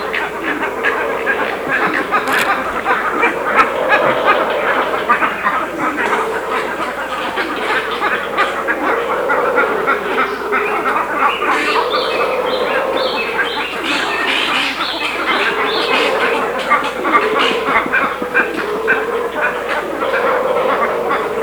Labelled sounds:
Boat-billed Heron (Cochlearius cochlearius)
- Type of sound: call